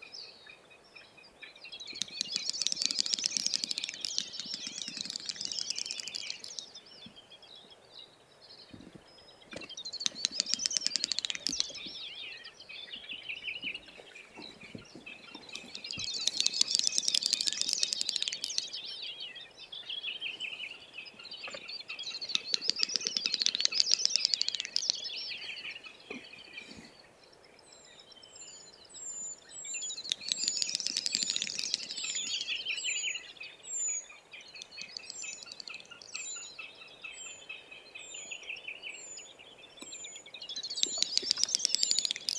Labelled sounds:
Great Snipe (Gallinago media)
- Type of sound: lekking display male